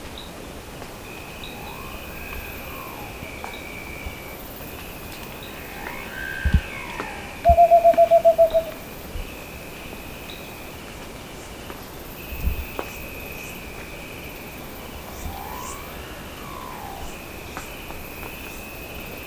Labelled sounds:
Wattled Guan (Aburria aburri)
- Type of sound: song
- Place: Trocha Mono, Reserva Abra Patricia-Alto Nieva, Amazonas, Peru
- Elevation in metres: 2300
- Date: 2022-11-15 07:00